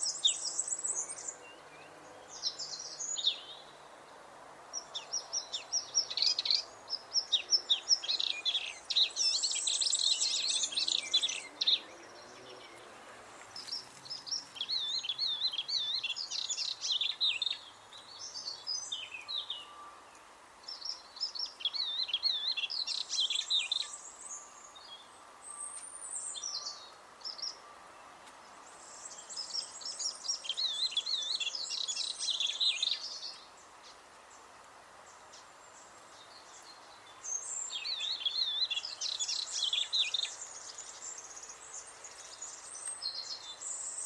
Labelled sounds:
Melodious Warbler (Hippolais polyglotta)